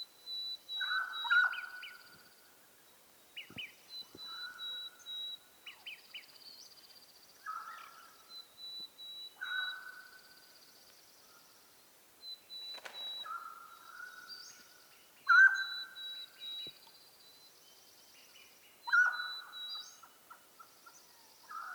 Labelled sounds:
Mountain Quail (Oreortyx pictus)